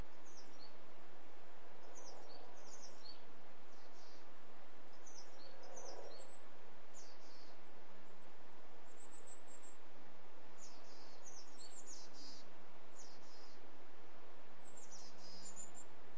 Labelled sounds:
Boreal Chickadee (Poecile hudsonicus)
- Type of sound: call, song
- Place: Division No. 10, Subd. C (near Happy Valley-Goose Bay), Division No. 10, Newfoundland and Labrador, Canada
- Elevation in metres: 20
- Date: 2017-05-27 06:00